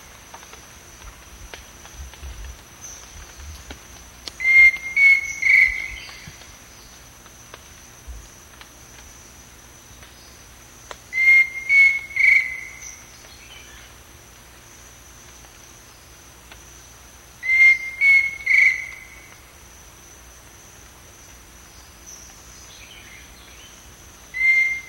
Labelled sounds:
Pheasant Cuckoo (Dromococcyx phasianellus)
- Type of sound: song